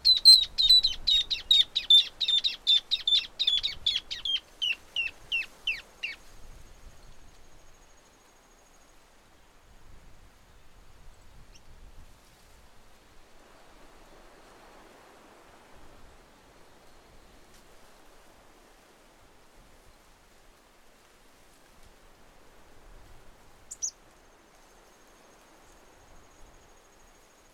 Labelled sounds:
Freckle-breasted Thornbird (Phacellodomus striaticollis)